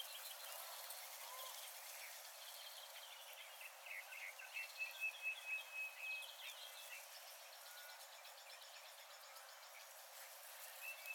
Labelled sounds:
Little Grassbird (Poodytes gramineus)
- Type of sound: song
- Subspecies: thomasi
- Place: Herdsman Lake, Perth, Western Australia, Australia
- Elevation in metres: 10
- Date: 2020-10-09 16:00